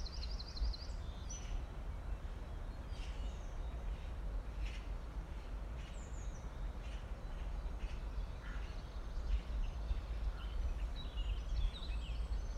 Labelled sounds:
Eurasian Blackcap (Sylvia atricapilla)
- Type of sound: song